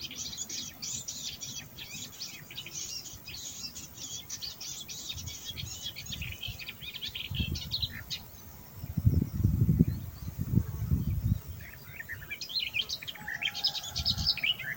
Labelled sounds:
Garden Warbler (Sylvia borin)
- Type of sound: song